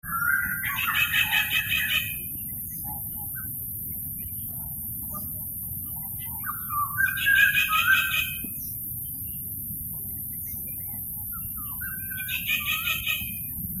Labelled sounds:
Rufous Treepie (Dendrocitta vagabunda)
- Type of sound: call
- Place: Lan Sak, Uthai Thani, Thailand
- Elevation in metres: 200
- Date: 2016-08-10 09:00